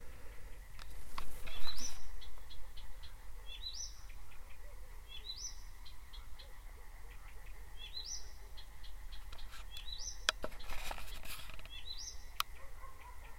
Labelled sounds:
Blyth's Reed Warbler (Acrocephalus dumetorum)
- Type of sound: song
- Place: Gmina Maszewo (near Rożnowo Nowogardzkie), goleniowski, Województwo zachodniopomorskie, Poland
- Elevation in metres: 50
- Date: 2017-05-25 00:30